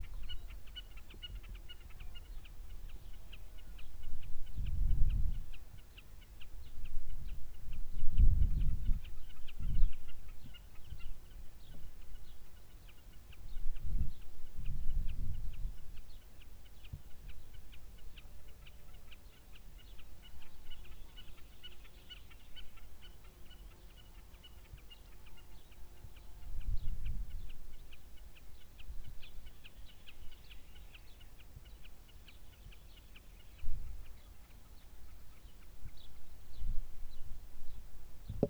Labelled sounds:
Common Snipe (Gallinago gallinago)
- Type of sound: song
- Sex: male
- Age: adult
- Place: Pico Gaspar, Angra do Heroísmo, Azores, Portugal
- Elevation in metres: 550
- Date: 2023-07-08 20:39